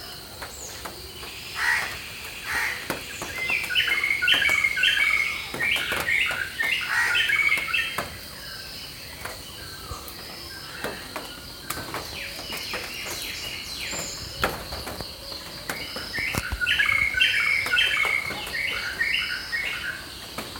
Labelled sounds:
Bronzed Drongo (Dicrurus aeneus)